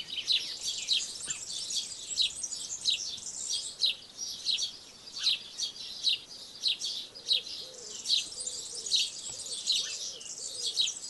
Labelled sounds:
House Sparrow (Passer domesticus)